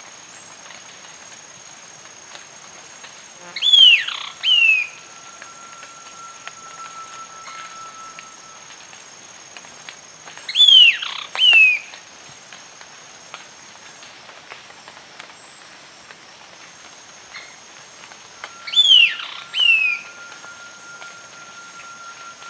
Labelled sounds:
Ringed Antpipit (Corythopis torquatus)
- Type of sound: song